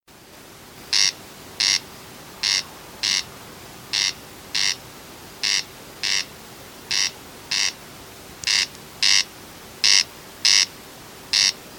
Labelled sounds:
Corn Crake (Crex crex)
- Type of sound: song
- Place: Spaarndam, Haarlemmermeer, Noord-Holland, Netherlands
- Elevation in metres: 0
- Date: 1993-05-22 23:50